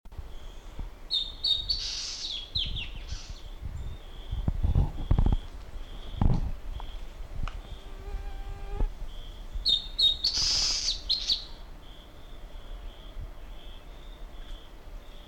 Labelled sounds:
Streak-headed Antbird (Drymophila striaticeps)
- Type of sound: song
- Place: SFF Otún Quimbaya, vereda La Suiza, Colombia
- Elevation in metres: 2270
- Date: 2001-07-08